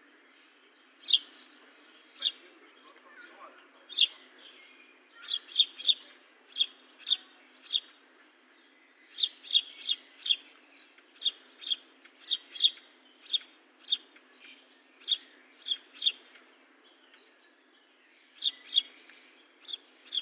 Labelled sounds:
House Sparrow (Passer domesticus)